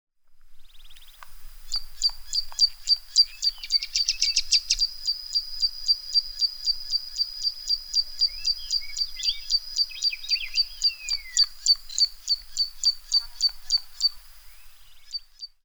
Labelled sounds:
Drakensberg Prinia (Prinia hypoxantha)
- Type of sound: song
- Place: Mt Sheba, Mpumalanga, South Africa
- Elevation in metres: 1900
- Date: 2015-11-10 11:00
- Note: Pair in Leucosidea and secondary scrub along roadside, just above Afromontane forest at Mount Sheba